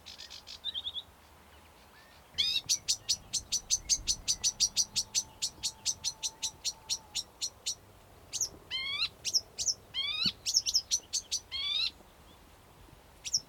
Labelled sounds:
Sedge Warbler (Acrocephalus schoenobaenus)
- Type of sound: song